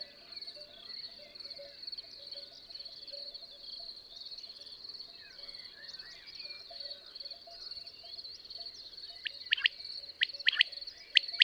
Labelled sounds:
Common Quail (Coturnix coturnix)
- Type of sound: song